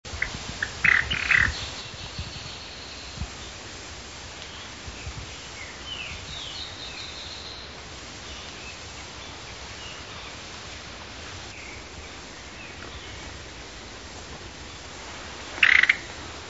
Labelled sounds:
Ochre-faced Tody-Flycatcher (Poecilotriccus plumbeiceps)
- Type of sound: song
- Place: Caraca Monastery, Minas Gerais, Brazil
- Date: 1993-09-22